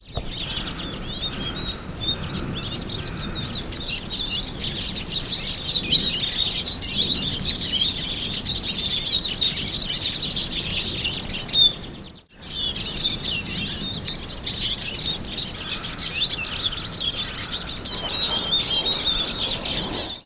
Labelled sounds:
Eurasian Siskin (Spinus spinus)
- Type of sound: song
- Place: Skogsstigen, Trosa Municipality, Södermanlands län, Sweden
- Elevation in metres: 10
- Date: 2024-02-15 09:00